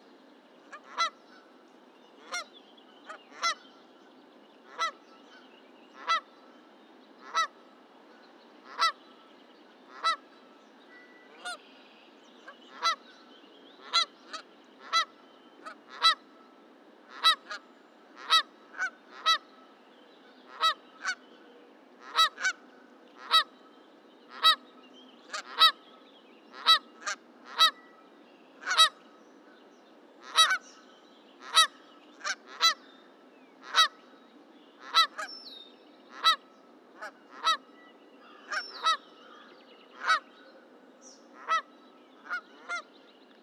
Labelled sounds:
Canada Goose (Branta canadensis)